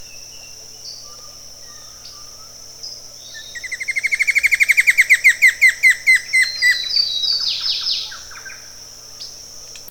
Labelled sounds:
Buff-throated Woodcreeper (Xiphorhynchus guttatus)
- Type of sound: song
- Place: Pousada o Pantaneiro, Transpantaneira Hwy., Mato Grosso, Brazil
- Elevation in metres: 110
- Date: 1993-11-17